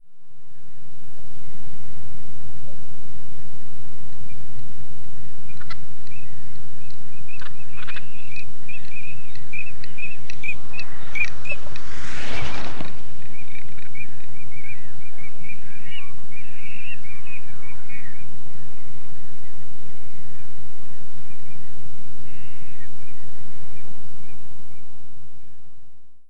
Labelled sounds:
Garganey (Spatula querquedula)
- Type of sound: flight call
- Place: Tacumshane, Wexford, County Wexford, Ireland
- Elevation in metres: 0
- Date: 2022-04-02 06:00